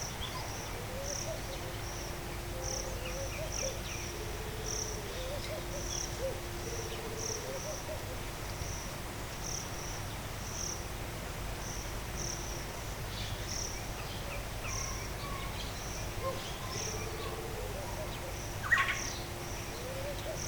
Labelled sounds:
Yellow-crowned Gonolek (Laniarius barbarus)